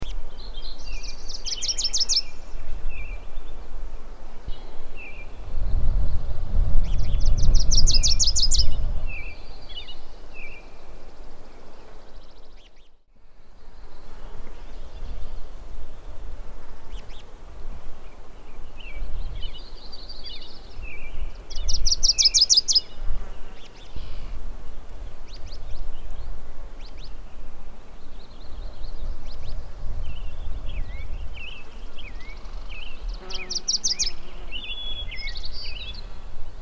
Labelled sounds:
Wilson's Warbler (Cardellina pusilla)
- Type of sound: song
- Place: Calico Trailhead, San Juan NF, Dolores County, Colorado, United States
- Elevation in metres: 3100
- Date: 2014-06-30 09:58
- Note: Natural song from bird in a willow grove in alpine meadow. Brief gap spans about 20 sec, and 2 short interloping WCSP songs excised for clarity